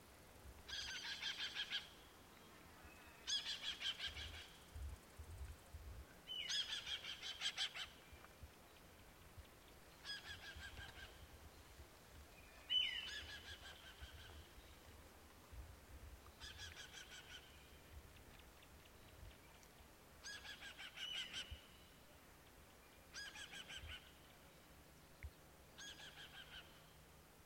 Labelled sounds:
Fox Kestrel (Falco alopex)
- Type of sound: flight call
- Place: Pics de Sindou, Comoé, Burkina Faso
- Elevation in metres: 360
- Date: 2017-07-03 12:00
- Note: Calling while chasing a Laner